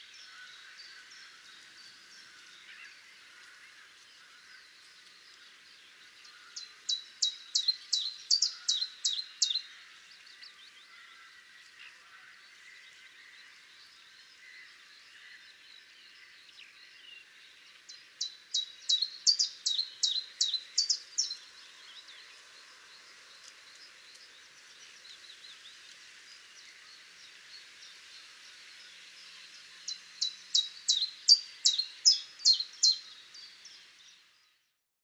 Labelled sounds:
Common Chiffchaff (Phylloscopus collybita)
- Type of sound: song